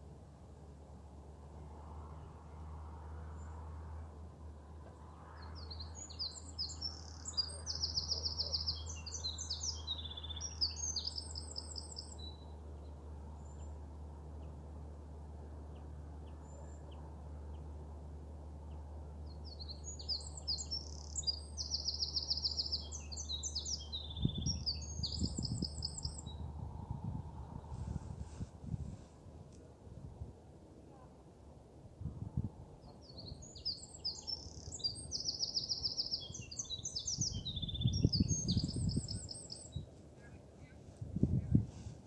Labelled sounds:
Eurasian Wren (Troglodytes troglodytes)
- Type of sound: song